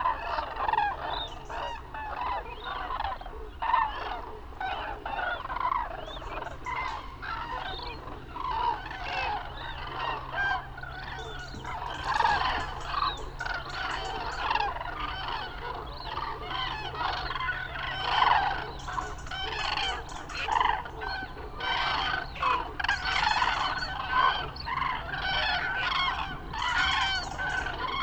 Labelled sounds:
Common Crane (Grus grus)
- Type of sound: flight call